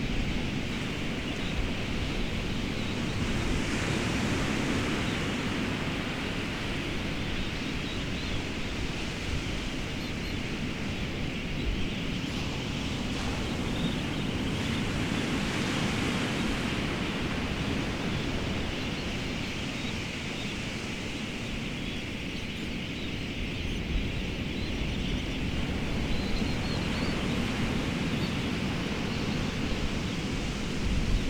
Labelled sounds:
Dunlin (Calidris alpina)
- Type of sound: call